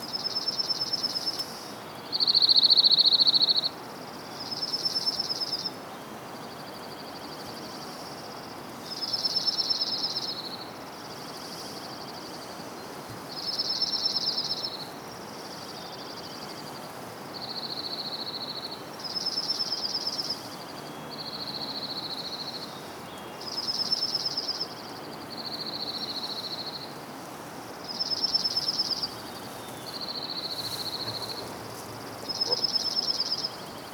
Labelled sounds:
Dark-eyed Junco (Junco hyemalis)
- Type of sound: song
- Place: Squamish-Lillooet D (near Whistler), Squamish-Lillooet, British Columbia, Canada
- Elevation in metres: 1500
- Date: 2019-07-14 04:30